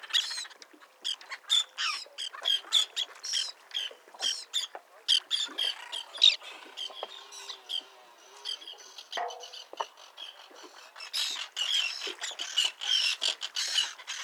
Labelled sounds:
Black-naped Tern (Sterna sumatrana)
- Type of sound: call
- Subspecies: sumatrana
- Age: adult, juvenile
- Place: Near Crooked Island, northeastern waters, Hong Kong, China
- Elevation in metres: 0
- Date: 2021-08-24 07:00
- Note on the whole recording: Part of mixed post-breeding flock of Black-naped, Roseate and Bridled Terns. Normalised, 24dB at 700Hz